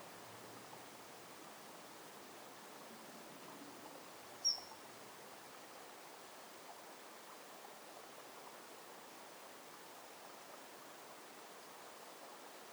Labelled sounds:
Common Kingfisher (Alcedo atthis)
- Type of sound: flight call